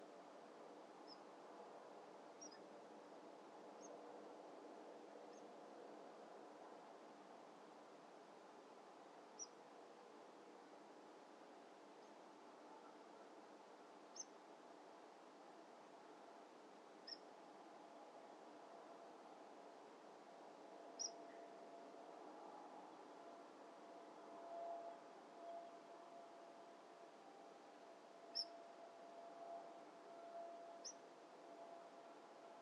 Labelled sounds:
Eurasian Coot (Fulica atra)
- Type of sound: nocturnal flight call
- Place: Lokeren, Oost-Vlaanderen, Vlaanderen, Belgium
- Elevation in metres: 10
- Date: 2020-04-24 02:20